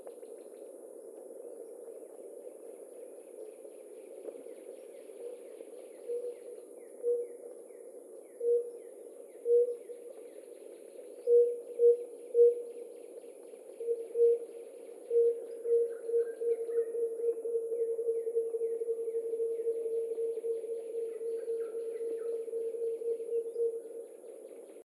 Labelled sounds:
Tambourine Dove (Turtur tympanistria)
- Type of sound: song